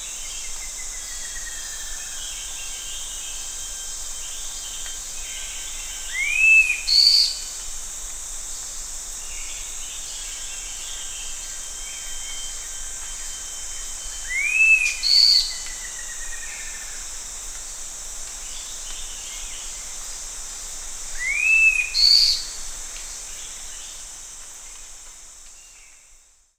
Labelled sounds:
White-necked Babbler (Stachyris leucotis)
- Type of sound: call